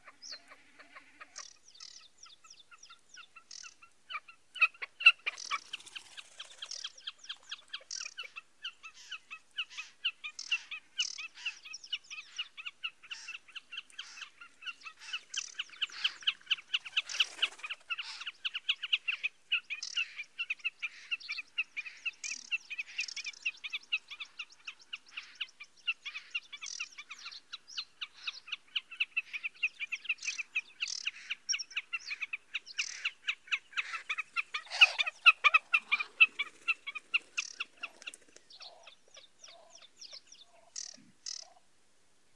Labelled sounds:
Common Snipe (Gallinago gallinago)